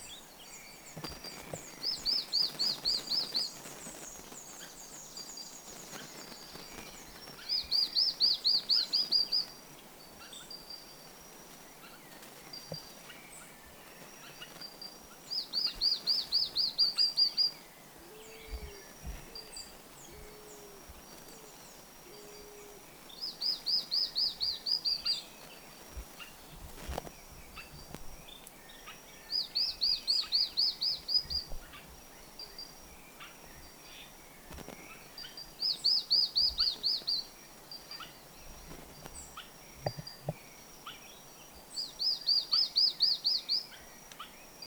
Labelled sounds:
Tropical Gnatcatcher (Polioptila plumbea)
- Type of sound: song